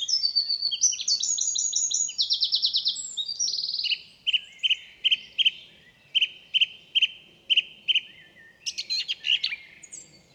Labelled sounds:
Song Thrush (Turdus philomelos)
- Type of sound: song